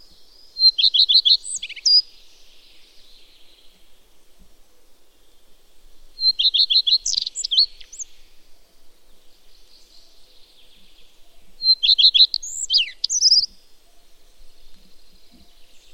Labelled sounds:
Common Redstart (Phoenicurus phoenicurus)
- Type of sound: song